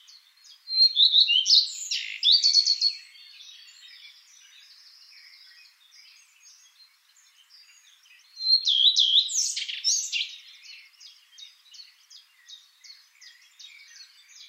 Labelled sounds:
Common Redstart (Phoenicurus phoenicurus)
- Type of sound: song